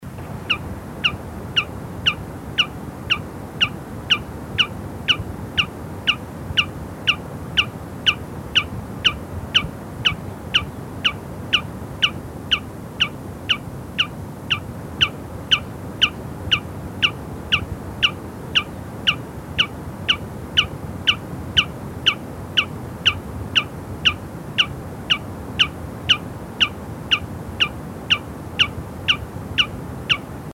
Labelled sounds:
Ampay Tapaculo (Scytalopus whitneyi)
- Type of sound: song
- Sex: male
- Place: Apurímac: Cerro Turronmocco, Peru
- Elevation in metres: 3500
- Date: 1987-03-17
- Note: Same individual as the one singing in the last 32 s of XC436055. To be designated as the type, collected next morning (ZMUC 80025). Semi-humid shrubbery. Tape reference: 1987 IIIA 224-261 (Scyamp02)